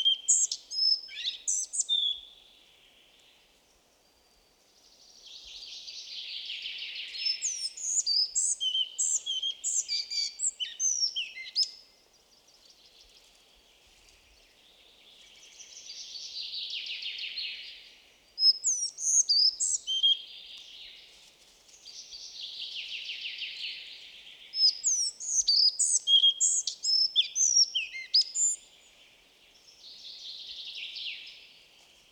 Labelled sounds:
Collared Flycatcher (Ficedula albicollis)
- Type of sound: song